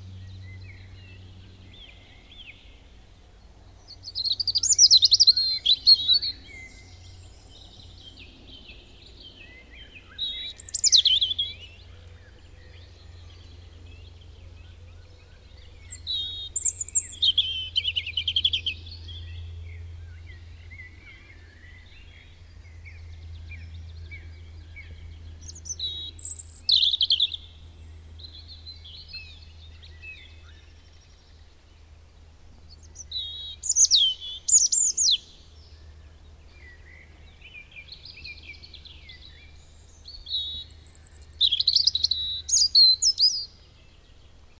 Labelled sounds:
European Robin (Erithacus rubecula)
- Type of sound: Song